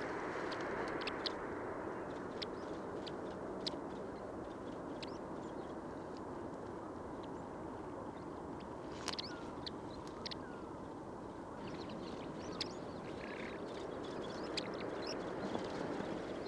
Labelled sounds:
Lapland Longspur (Calcarius lapponicus)
- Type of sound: flight call